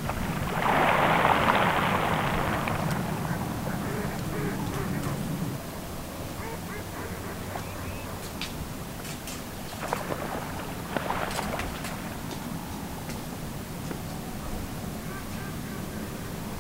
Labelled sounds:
Hooded Merganser (Lophodytes cucullatus)
- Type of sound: song